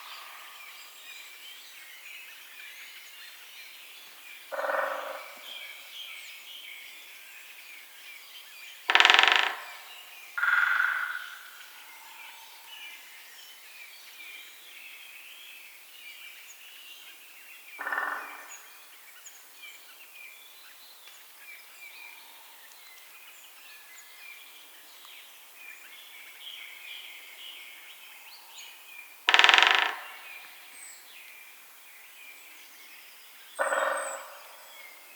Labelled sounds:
Great Spotted Woodpecker (Dendrocopos major)